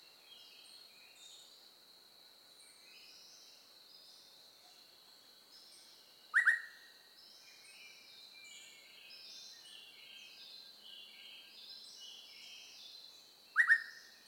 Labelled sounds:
Schwartz's Antthrush (Chamaeza turdina)